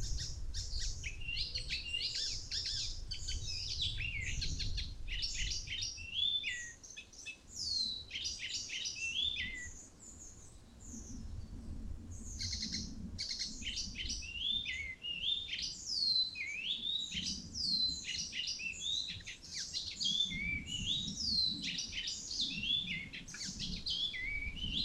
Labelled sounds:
Icterine Warbler (Hippolais icterina)
- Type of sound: song